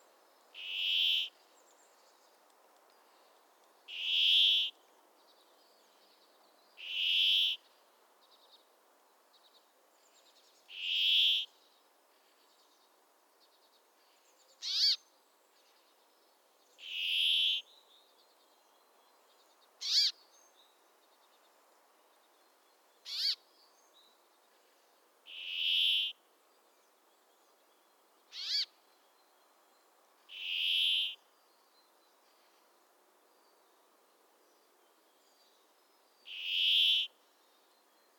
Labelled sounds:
Brambling (Fringilla montifringilla)
- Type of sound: call, song
- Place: Pilbo, Falun, Sweden
- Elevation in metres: 160
- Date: 2017-05-06 05:12
- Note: Song and calls from a bird in a tree top